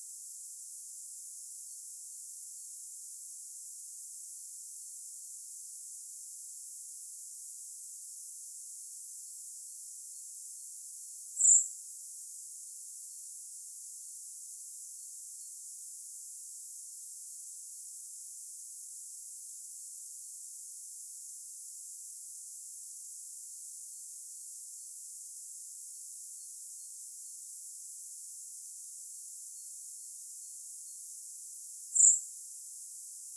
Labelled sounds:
Common Blackbird (Turdus merula)
- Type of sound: call